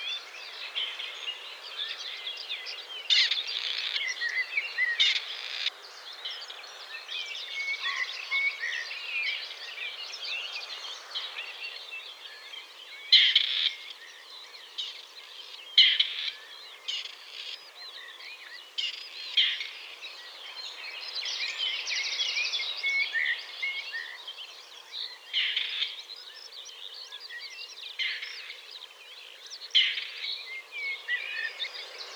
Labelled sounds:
Grey Partridge (Perdix perdix)
- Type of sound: song